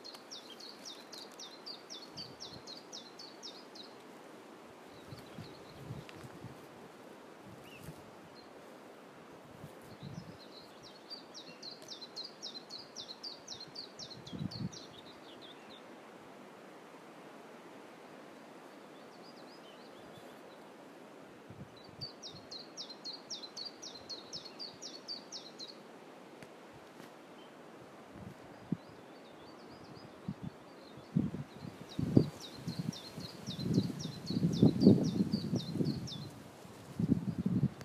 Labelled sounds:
Common Chiffchaff (Phylloscopus collybita)
- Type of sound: song